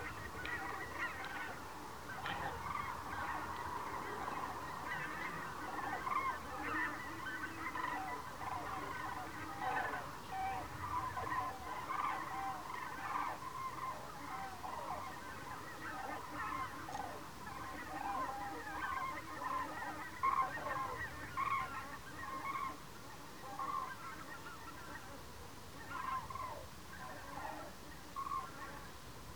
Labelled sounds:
Common Crane (Grus grus)
- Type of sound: nocturnal flight call